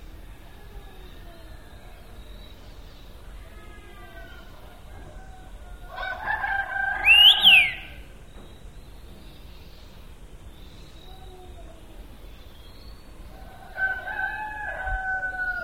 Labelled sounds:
Black-billed Shrike-Tyrant (Agriornis montanus)
- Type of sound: dawn song